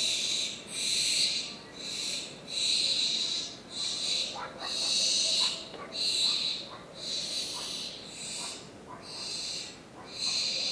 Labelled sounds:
Western Barn Owl (Tyto alba)